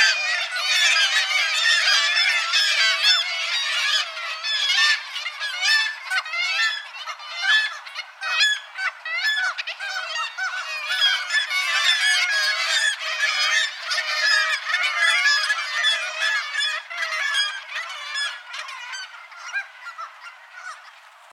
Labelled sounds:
Black-legged Kittiwake (Rissa tridactyla)
- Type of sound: call